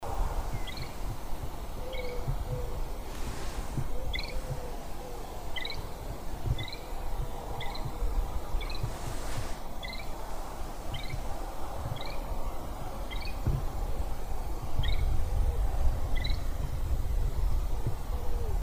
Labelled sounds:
Great Grey Shrike (Lanius excubitor)
- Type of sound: song
- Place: Halmstad, Halland County, Sweden
- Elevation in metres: 160
- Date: 2013-04-13 07:00
- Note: Recorded without wind-reducer